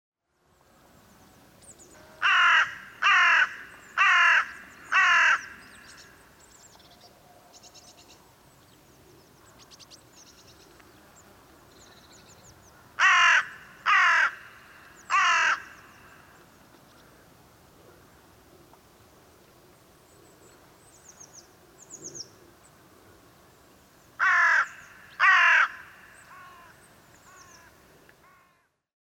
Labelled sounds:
Carrion Crow (Corvus corone)
- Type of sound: call
- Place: Kalmthout, Antwerpen, Vlaanderen, Belgium
- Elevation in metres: 20
- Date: 2020-10-23 09:00
- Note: Single bird perched in a tree